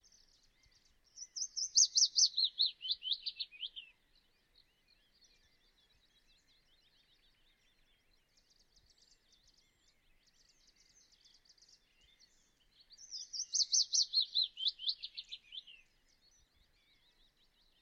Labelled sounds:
Willow Warbler (Phylloscopus trochilus)
- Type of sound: song
- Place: Krasnystaw (near Bzite), Krasnystaw County, Lublin Voivodeship, Poland
- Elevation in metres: 180
- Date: 2014-04-22 07:30
- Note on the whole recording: Bird was singing about 2 m from the mic